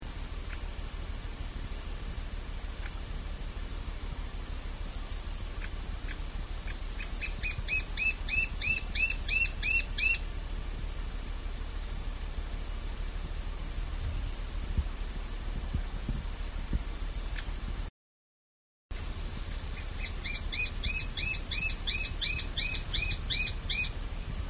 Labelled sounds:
Bar-bellied Woodpecker (Veniliornis nigriceps)
- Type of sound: call
- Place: Pujyani, Cochabamba, Bolivia
- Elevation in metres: 2650
- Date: 1997-10-05 09:10
- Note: A male. Probably an injured bird (it could even be touched!). The bird was near motionless on a dead branch only about 20 cm above ground.A long part with only soft calls was cut out. At 3000 m